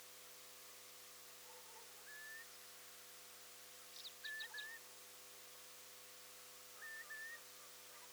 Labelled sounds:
Tawny Pipit (Anthus campestris)
- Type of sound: nocturnal flight call
- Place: Stepnoy, Sozak, South Kazakhstan Province, Kazakhstan
- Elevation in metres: 260
- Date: 2022-04-24 02:18